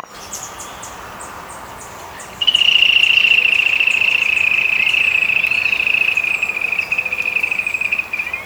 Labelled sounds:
Russet-crowned Crake (Rufirallus viridis)
- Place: Parque Mãe Bonifácia, Cuiabá, State of Mato Grosso, Brazil
- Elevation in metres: 170
- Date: 2022-10-01 14:52